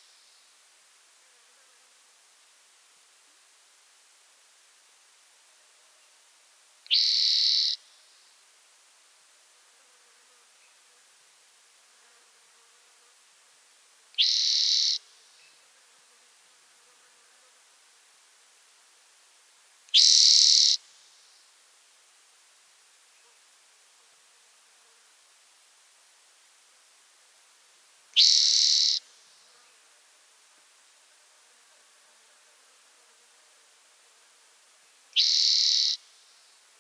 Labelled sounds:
Spotted Towhee (Pipilo maculatus)
- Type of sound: song